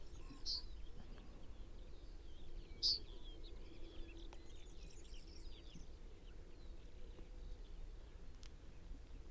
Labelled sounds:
Yellowhammer (Emberiza citrinella)
- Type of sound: call
- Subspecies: citrinella
- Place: Ryedale District, (near West Lutton), North Yorkshire, England, United Kingdom
- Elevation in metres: 100
- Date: 2021-04-09 07:18